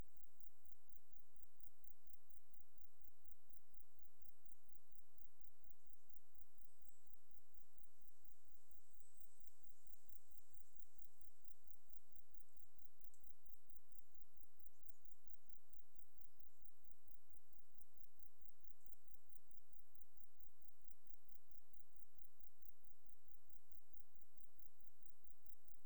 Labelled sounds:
Bog Bush-cricket (Metrioptera brachyptera)
- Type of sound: calling song
- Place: Molenhoek, Mulderskop, Netherlands
- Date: 2018-09-16 17:38